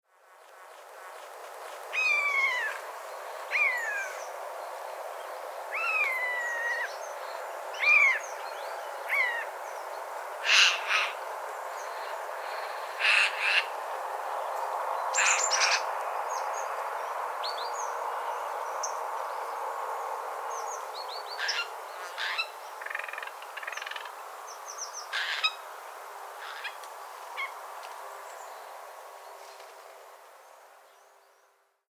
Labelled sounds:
Eurasian Jay (Garrulus glandarius)
- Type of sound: call
- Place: Naturpark Stromberg-Heuchelberg, Baden-Württemberg, Germany
- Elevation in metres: 220
- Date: 2014-09-20
- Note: Hidden in willow thicket. Late morning